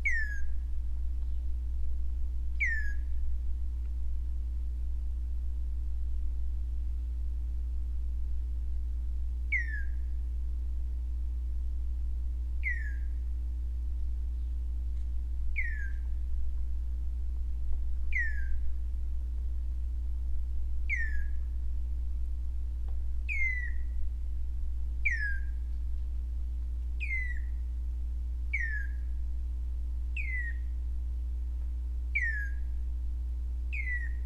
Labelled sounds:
Chestnut-crowned Antpitta (Grallaria ruficapilla)